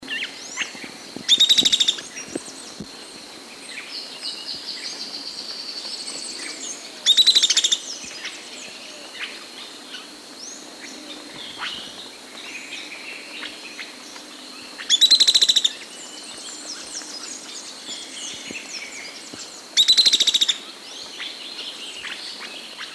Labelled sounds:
Fork-tailed Tody-Tyrant (Hemitriccus furcatus)
- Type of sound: song
- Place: Ubatuba, SP. Folha Seca, Brazil
- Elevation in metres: 10
- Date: 1995-11-05 07:45